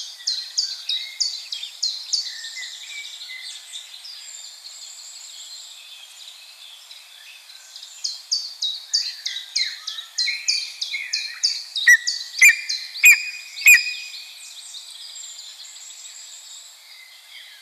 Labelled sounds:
Lesser Spotted Eagle (Clanga pomarina)
- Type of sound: call